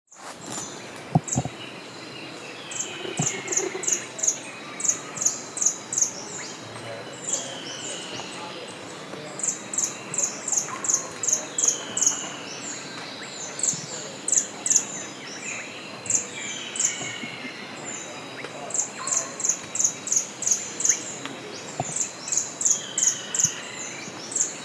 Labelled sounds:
Sapphire-spangled Emerald (Chionomesa lactea)
- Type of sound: song
- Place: Villa Carmen Research Station, Peru
- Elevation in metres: 500
- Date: 2019-08-08 06:00
- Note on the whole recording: Natural dawn song from an unseen bird about 2m up in second growth edge by cabins